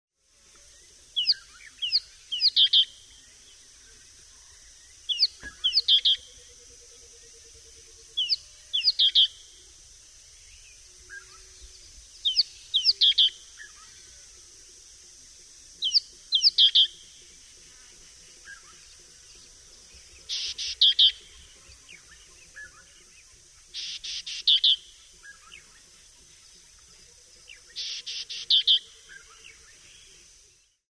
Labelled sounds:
Rattling Cisticola (Cisticola chiniana)
- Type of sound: song
- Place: Murchison falls National Park, Uganda
- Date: 2022-06-16 17:00